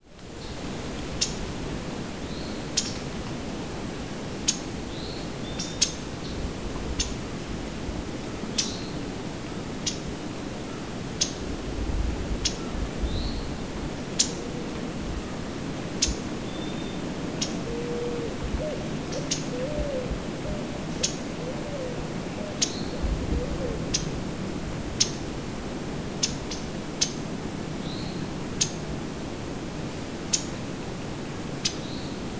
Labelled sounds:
Black-goggled Tanager (Trichothraupis melanops)
- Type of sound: call
- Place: Pico das Cabras, Morungaba/Campinas, São Paulo, Brazil
- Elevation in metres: 1000
- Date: 2020-07-24 07:00